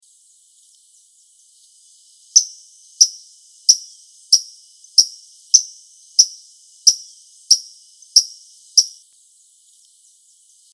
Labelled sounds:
Yellow-browed Tody-Flycatcher (Todirostrum chrysocrotaphum)
- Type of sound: song
- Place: Finca San Jorge, Morelia/Caquetá, Colombia
- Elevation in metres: 240
- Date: 2020-04-12 10:00